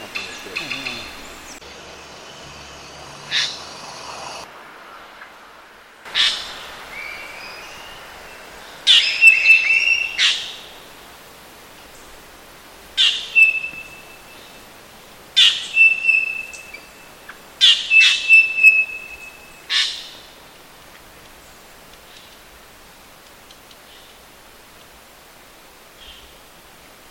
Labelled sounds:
Hair-crested Drongo (Dicrurus hottentottus)
- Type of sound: song
- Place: Bantimurung - Bulusaraung National Park, Maros, South Sulawesi, Indonesia
- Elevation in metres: 240
- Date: 2014-09-07 08:00